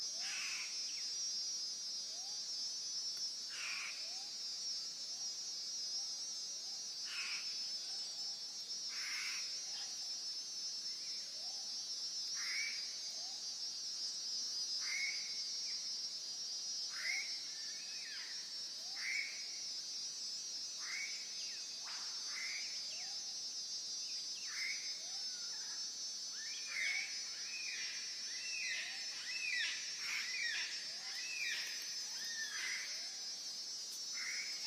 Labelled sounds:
Satin Bowerbird (Ptilonorhynchus violaceus)
- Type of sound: call
- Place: Bellawongarah, NSW, Australia
- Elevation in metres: 420
- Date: 2014-01-05 14:00